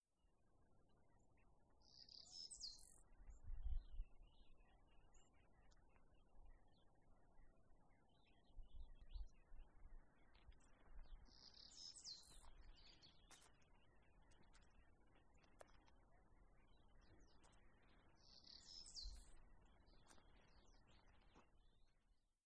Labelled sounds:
Cinnamon-breasted Bunting (Emberiza tahapisi)
- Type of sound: call
- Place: Lake Nzilu south shore approach, Congo (Democratic Republic)
- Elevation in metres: 1300
- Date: 2018-04-28 08:00
- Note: Miombo scrub habitat. Bird about 7 meters above ground in tree